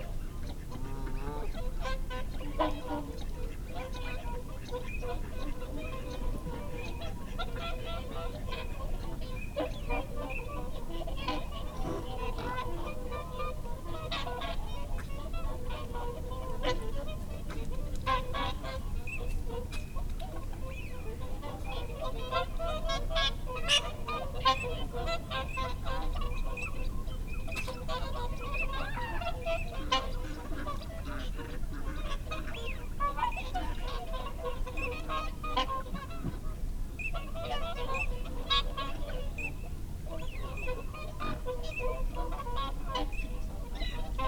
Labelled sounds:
Whooper Swan (Cygnus cygnus)